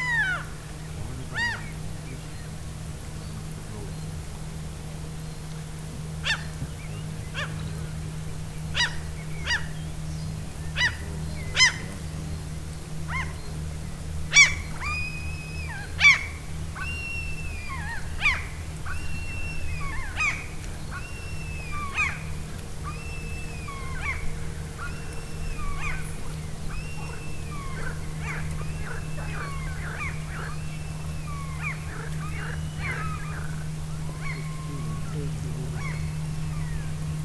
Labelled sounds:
Common Gull (Larus canus)
- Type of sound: call